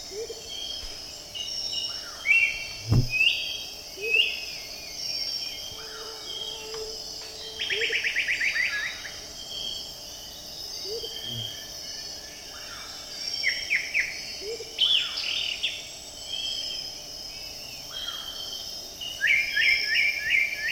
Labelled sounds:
Lawrence's Thrush (Turdus lawrencii)